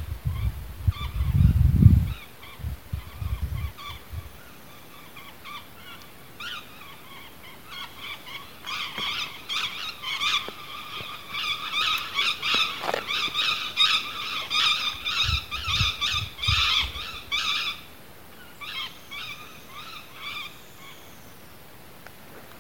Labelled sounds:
Fuertes's Parrot (Hapalopsittaca fuertesi)